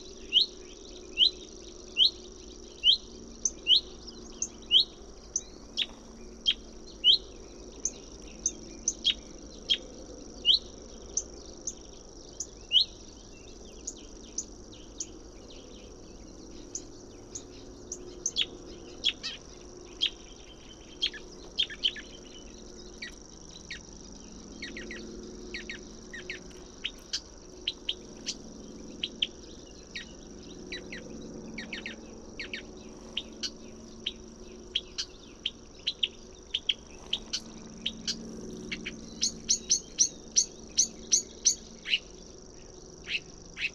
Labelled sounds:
Marsh Warbler (Acrocephalus palustris)